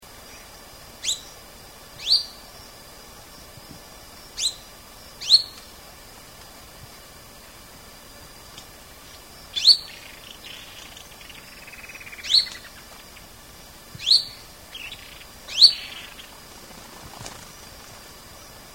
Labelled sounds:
Yellow-olive Flatbill (Tolmomyias sulphurescens)
- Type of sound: call
- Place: Masicurí, near the Río Grande, Santa Cruz, Bolivia
- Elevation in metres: 500
- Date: 1999-12-08 10:20
- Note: Two birds chasing each other